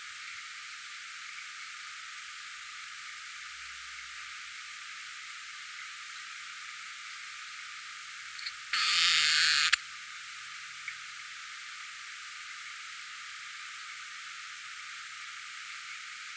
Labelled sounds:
Poecilimon pulcher
- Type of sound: calling song
- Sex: male
- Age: adult
- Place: Aydin, Dilek Yarimadasi Milli Parki (ca. 20 km wsw Söke) (27° 12' E, 37° 42' N), elev. 5 m, coll. K.-G. Heller, location: loc_HEL00002, Turkey
- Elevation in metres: 5
- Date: 2000-06-11
- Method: studio recording
- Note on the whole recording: original filename: POPU0006.wav, gelegentlich unsicher, ob CH3321 oder CH3222; mit Kommentar, 1 kHz Hochpass